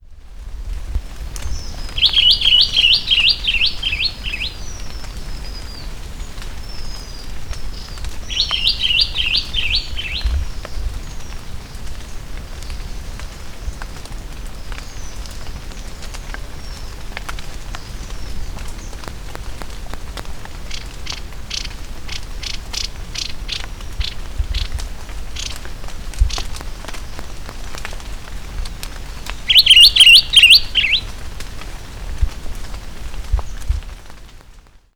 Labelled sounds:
White-throated Wren-Babbler (Napothera pasquieri)
- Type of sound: call, song
- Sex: male
- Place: Lao Chải, Mù Cang Chải, Yên Bái, Vietnam
- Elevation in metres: 2200
- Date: 2019-03-08 10:30
- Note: Recording was made after a few times tape play-back. Equipment: Sony PCM-M10 / Sennheiser ME 67 Modified with Audacity 2.2.0: normalized (-2 dB), fade in /fade out